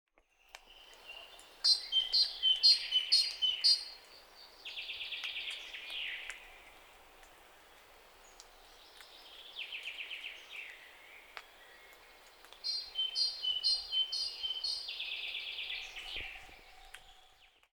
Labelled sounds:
Great Tit (Parus major)
- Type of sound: song
- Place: Gmina Jednorożec (near Nakieł), przasnyski, mazowieckie, Poland
- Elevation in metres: 150
- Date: 2016-05-28 06:30